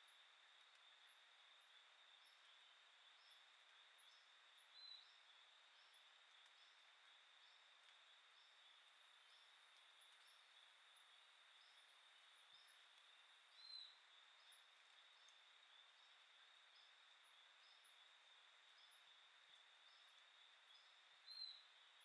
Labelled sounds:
Hooded Antpitta (Grallaricula cucullata)
- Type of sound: song